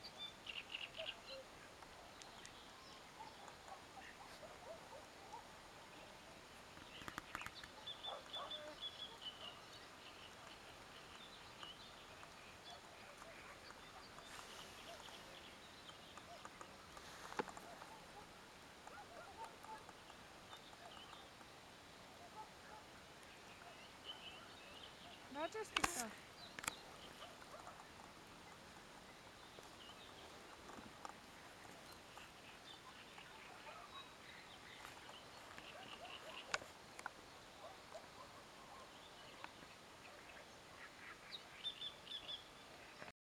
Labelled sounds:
Great Reed Warbler (Acrocephalus arundinaceus)
- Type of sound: song